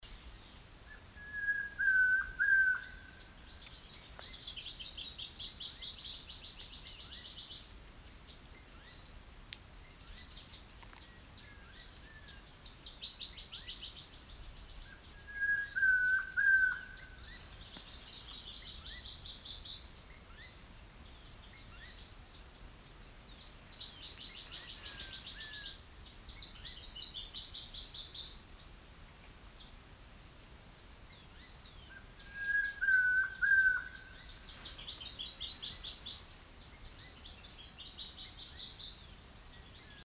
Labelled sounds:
Chestnut-crowned Antpitta (Grallaria ruficapilla)
- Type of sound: song
- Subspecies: perijana
- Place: Cesar, Manaure, Serranía del Perijá, arriba de El Cinco, Colombia
- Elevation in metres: 2400
- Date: 2016-08-09 15:00